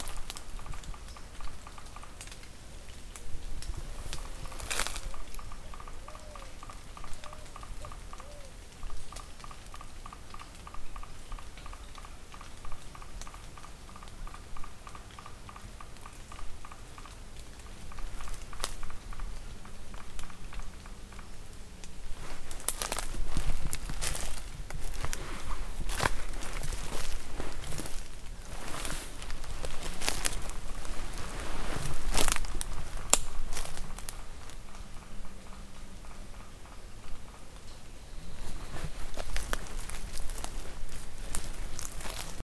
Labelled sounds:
Mottled Piculet (Picumnus nebulosus)
- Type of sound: Druming